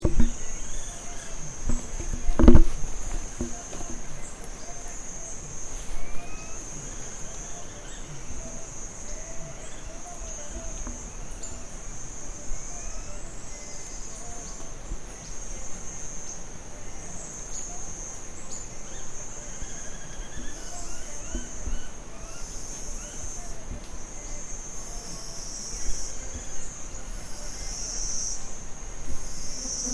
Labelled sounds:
Apical Flycatcher (Myiarchus apicalis)
- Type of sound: song
- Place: Santa Fé de Antioquia, Antioquia, Colombia
- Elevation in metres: 650
- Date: 2017-06-23 09:30